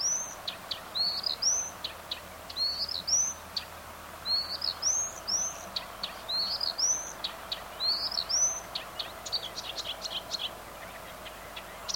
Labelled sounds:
Blyth's Reed Warbler (Acrocephalus dumetorum)
- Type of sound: song